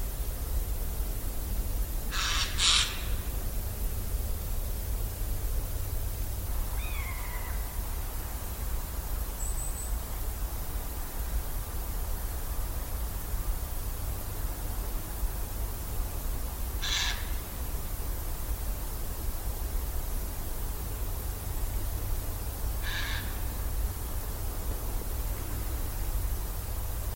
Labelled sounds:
Eurasian Jay (Garrulus glandarius)